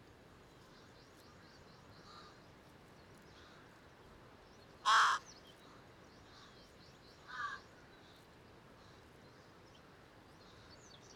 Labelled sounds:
Large-billed Crow (Corvus macrorhynchos)